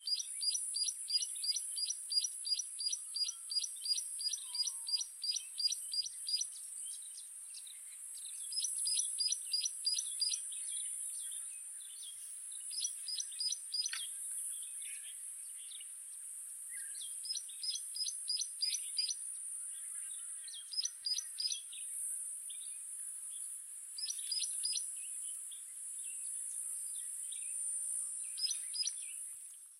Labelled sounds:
Tawny-flanked Prinia (Prinia subflava)
- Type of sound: alarm call
- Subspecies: subflava
- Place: Station de recherche de SOTUBA, Bamako, Mali
- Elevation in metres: 320
- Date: 2016-04-09 09:00